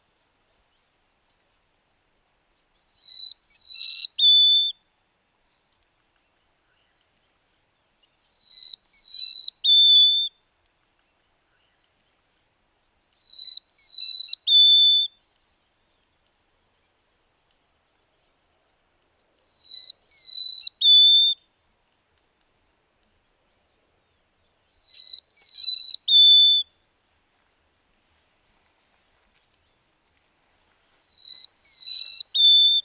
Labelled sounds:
Buff-breasted Mountain Tanager (Dubusia taeniata)
- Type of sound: song